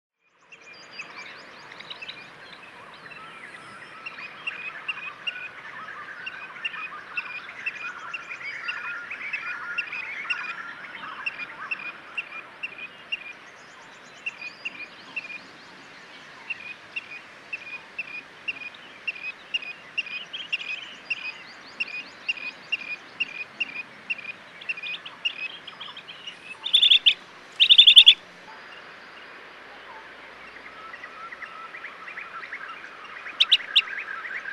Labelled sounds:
Chestnut-headed Bee-eater (Merops leschenaulti)
- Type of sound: call
- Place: Mohan area, Corbett NP buffer zone, Uttarakhand, India
- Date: 2019-04-09 11:00